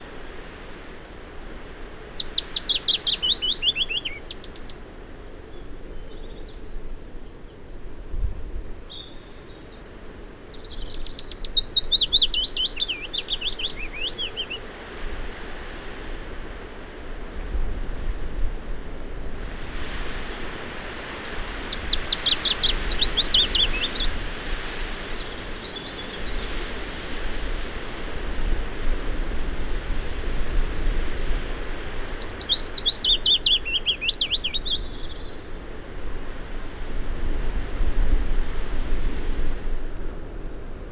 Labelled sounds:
Willow Warbler (Phylloscopus trochilus)
- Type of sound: song
- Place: Ryedale District (near West Lutton), North Yorkshire, England, United Kingdom
- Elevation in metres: 100
- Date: 2017-05-28 06:25